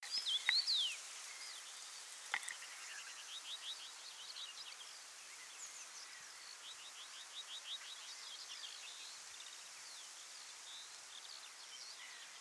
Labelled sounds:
Common Rosefinch (Carpodacus erythrinus)
- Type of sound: song
- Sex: male
- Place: Oye-Plage, Pas-de-Calais, Hauts-de-France, France
- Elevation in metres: 10
- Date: 2017-06-17 08:30